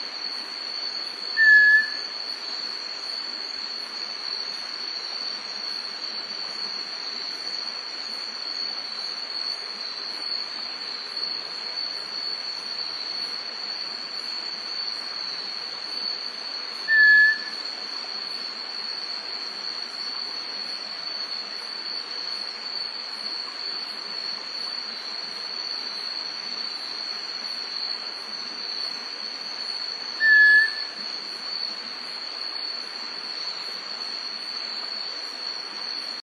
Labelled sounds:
Sangihe Scops Owl (Otus collari)
- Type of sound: call